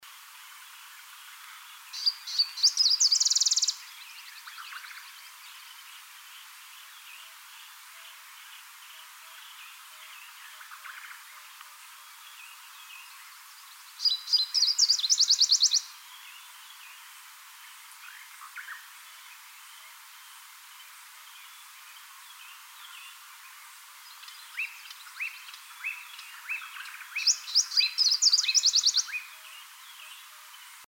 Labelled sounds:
White-bellied Sunbird (Cinnyris talatala)
- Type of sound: song
- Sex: male
- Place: Marloth Park, Mpumalanga, South Africa
- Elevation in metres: 240
- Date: 2018-11-17 06:30